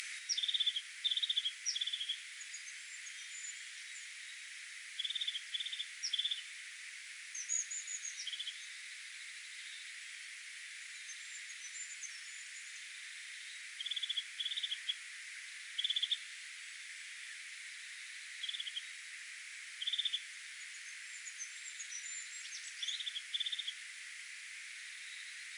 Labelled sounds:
European Crested Tit (Lophophanes cristatus)
- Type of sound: call
- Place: Siebentischwald, Augsburg, Bavarian Swabia, Bavaria(katta 1), Germany
- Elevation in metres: 500
- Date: 2016-02-09 11:00